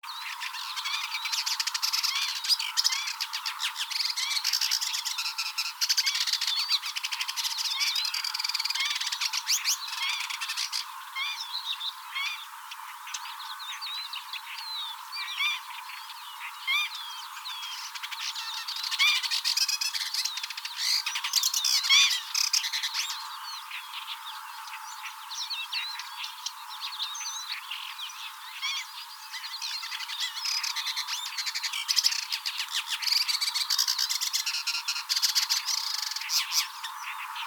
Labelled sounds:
Sykes's Warbler (Iduna rama)
- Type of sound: song
- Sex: male
- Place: Karaulbazar District, Bukhara Province, Uzbekistan
- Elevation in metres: 220
- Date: 2014-05-08 05:30